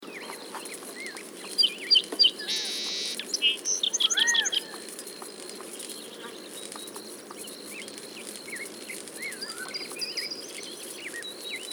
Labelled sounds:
Song Sparrow (Melospiza melodia)
- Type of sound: song
- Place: Pine Flat Rd, Sonoma County, California, United States
- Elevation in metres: 800
- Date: 2021-05-11 07:41